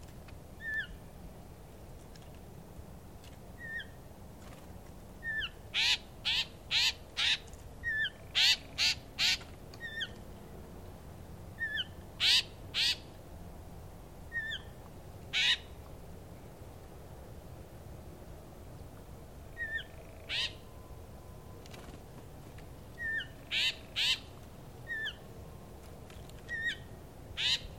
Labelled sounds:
Audubon's Oriole (Icterus graduacauda)
- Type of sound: alarm call, call
- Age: adult
- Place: Choke Canyon SP, Calliham Unit, McMullen County, Texas, United States
- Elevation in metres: 70
- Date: 2020-12-16 08:30
- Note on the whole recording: Adult oriole active in scrub trees near trail at a distance of 30 feet from recordist